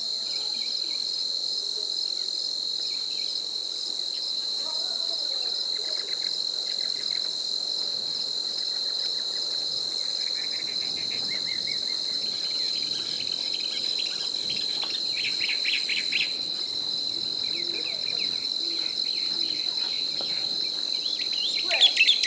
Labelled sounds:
Great Horned Owl (Bubo virginianus)
- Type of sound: song